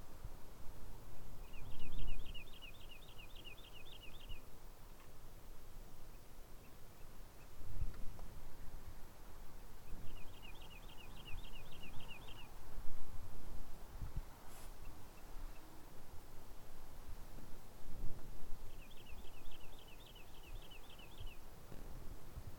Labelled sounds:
Wood Sandpiper (Tringa glareola)
- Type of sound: song